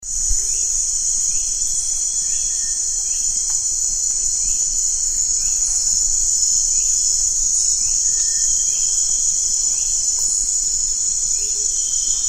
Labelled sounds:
Gilded Barbet (Capito auratus)
- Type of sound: song
- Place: San Lorenzo, Loreto, Peru
- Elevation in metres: 160
- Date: 2013-06-09 17:30